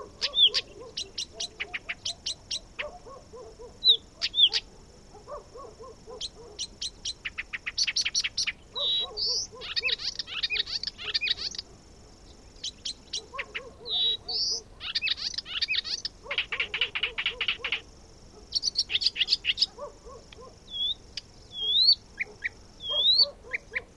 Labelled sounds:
Blyth's Reed Warbler (Acrocephalus dumetorum)
- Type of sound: song